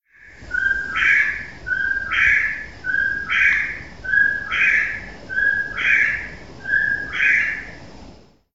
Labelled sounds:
Crimson-headed Partridge (Haematortyx sanguiniceps)
- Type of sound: song
- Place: Gunung Alab Resort, Crocker Range NP, Sabah, Borneo, Malaysia
- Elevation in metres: 1600
- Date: 2016-06-19 12:21
- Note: Mobile phone recording. Unfiltered